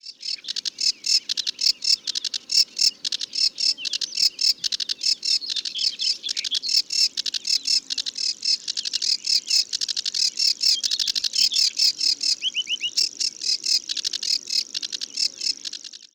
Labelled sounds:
Sedge Warbler (Acrocephalus schoenobaenus)
- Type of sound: song
- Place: Liepājas ezers, Aizraķe, Latvia
- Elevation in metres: 0
- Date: 2005-06-16 06:05